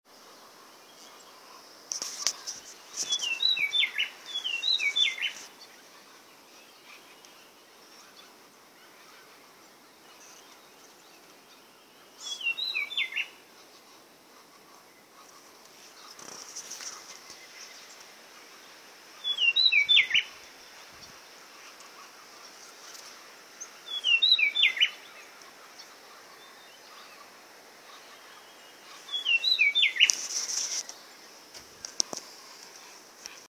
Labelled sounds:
Spot-breasted Wren (Pheugopedius maculipectus)
- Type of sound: song
- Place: Parque Nacional Cerro Azul Meámbar, Honduras
- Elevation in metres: 840
- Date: 2014-06-29 07:00
- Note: The bird was most probably a small wren, couldn´t identify it since when I finally spotted him, it flew away. ID confirmed with the help of Oliver Komar